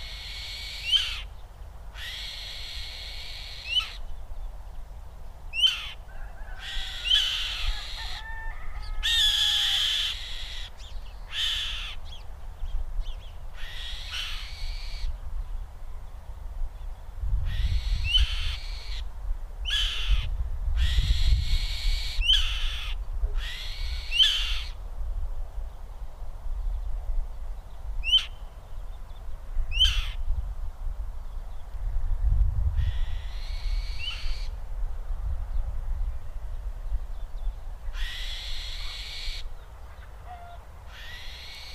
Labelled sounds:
Black-winged Kite (Elanus caeruleus)
- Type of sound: alarm call